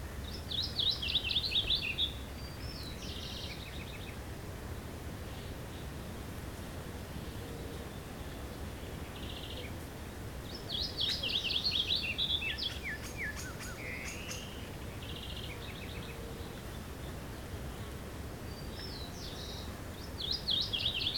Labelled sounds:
Southern Yellowthroat (Geothlypis velata)
- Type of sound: song